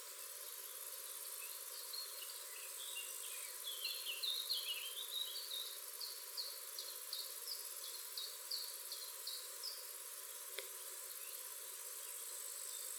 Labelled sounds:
Common Chiffchaff (Phylloscopus collybita)
- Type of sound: song